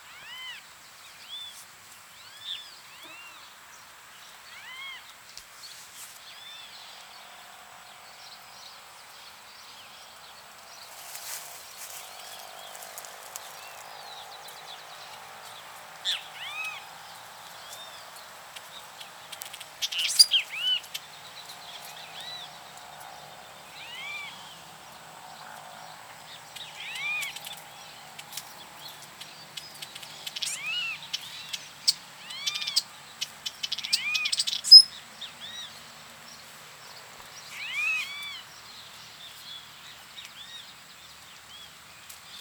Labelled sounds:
Dinelli's Doradito (Pseudocolopteryx dinelliana)
- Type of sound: song